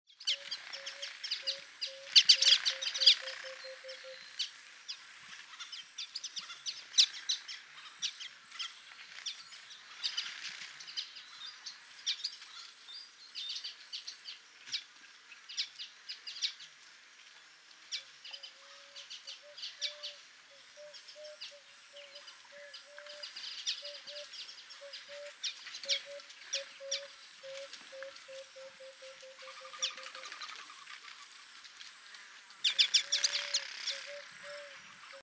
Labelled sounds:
Crimson-rumped Waxbill (Estrilda rhodopyga)
- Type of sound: call
- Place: Sof Omar, Ethiopia
- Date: 2015-12-11 12:00